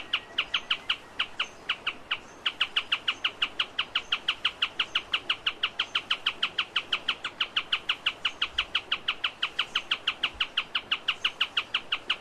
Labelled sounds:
White-crowned Tapaculo (Scytalopus atratus)
- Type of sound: song